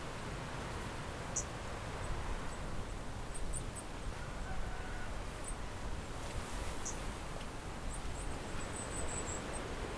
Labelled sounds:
Arctic Warbler (Phylloscopus borealis)
- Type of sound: call
- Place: Holy Island, Northumberland, England, United Kingdom
- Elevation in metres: 10
- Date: 2023-10-11 10:30